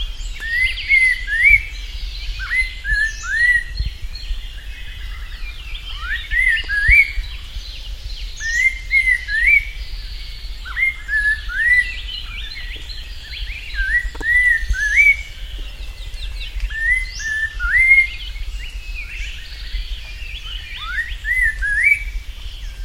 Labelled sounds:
Abbott's Babbler (Malacocincla abbotti)
- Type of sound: call, song
- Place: Kaengkrachan National Park, Thailand
- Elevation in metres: 150
- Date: 2015-03-31 07:30